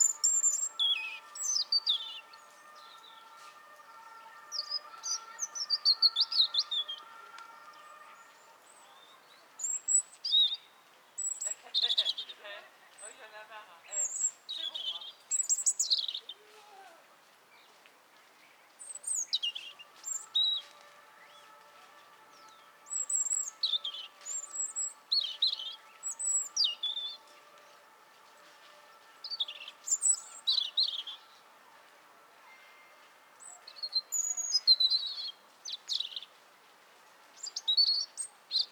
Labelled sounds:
European Robin (Erithacus rubecula)
- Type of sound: song